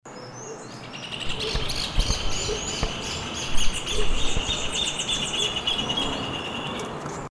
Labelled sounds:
Rufous Hornero (Furnarius rufus)
- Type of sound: duet, song
- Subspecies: albogularis
- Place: Interlagos, São Paulo, Brazil
- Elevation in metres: 800
- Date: 2010-09-03 10:00
- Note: FNJV 30304